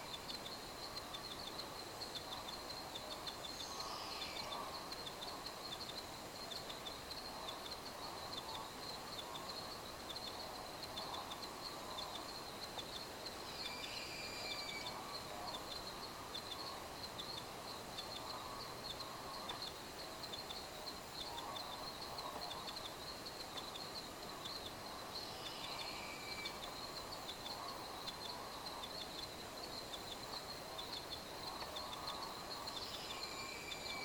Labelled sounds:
Lesser Sooty Owl (Tyto multipunctata)
- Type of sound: call